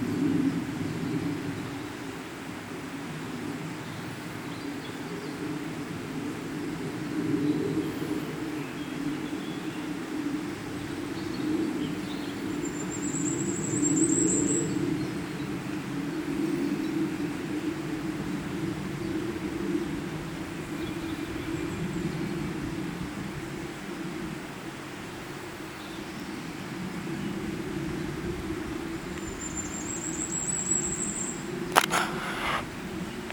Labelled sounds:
Common Firecrest (Regulus ignicapilla)
- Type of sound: song